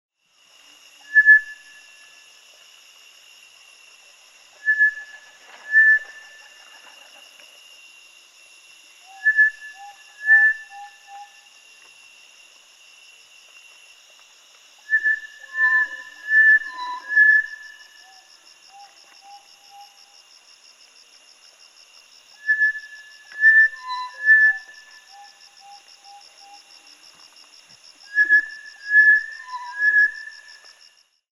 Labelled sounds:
Bornean Black Magpie (Platysmurus aterrimus)
- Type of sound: call
- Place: Kawag Danum, Sabah, Borneo, Malaysia
- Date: 2017-02-16 07:00